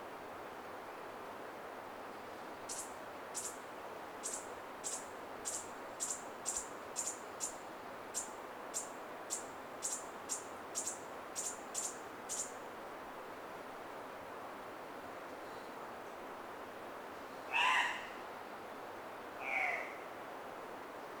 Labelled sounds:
Andean Cock-of-the-rock (Rupicola peruvianus)
- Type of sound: song